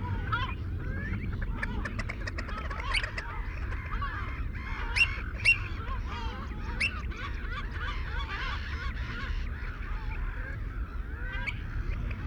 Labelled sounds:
Pied Avocet (Recurvirostra avosetta)